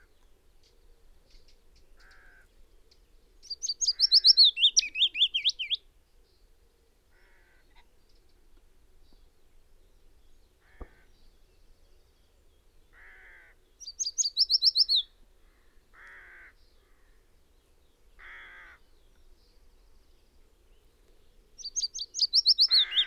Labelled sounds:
Willow Warbler (Phylloscopus trochilus)
- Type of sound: song